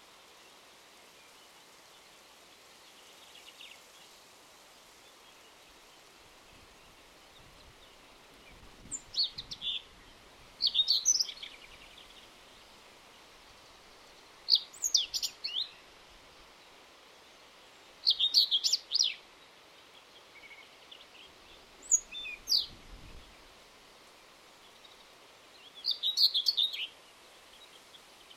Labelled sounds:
Common Whitethroat (Curruca communis)
- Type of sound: song